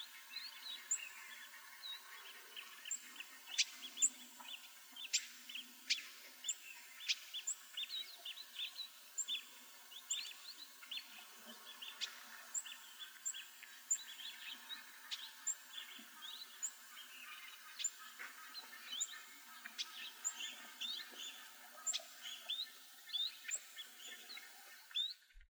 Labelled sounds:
Red-billed Firefinch (Lagonosticta senegala)